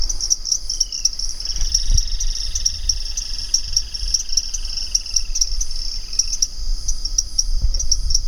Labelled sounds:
Rufous-sided Crake (Laterallus melanophaius)
- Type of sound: song
- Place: Pinheiros, Espírito Santo, Brazil
- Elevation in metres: 140
- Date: 2019-09-26 18:50